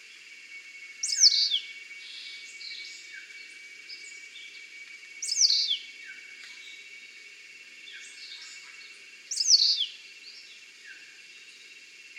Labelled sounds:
Yellow-throated Euphonia (Euphonia hirundinacea)
- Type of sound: song